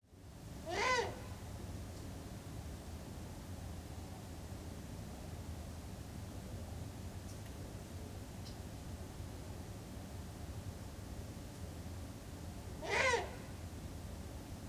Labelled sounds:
Eurasian Eagle-Owl (Bubo bubo)
- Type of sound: alarm call, call
- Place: Cordes-sur-Ciel, Tarn, Occitanie, France
- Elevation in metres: 280
- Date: 2021-11-04 05:30
- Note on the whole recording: High-pass filtered (150Hz, 6dB). r4r + clippy em272 + eo 30cm parabola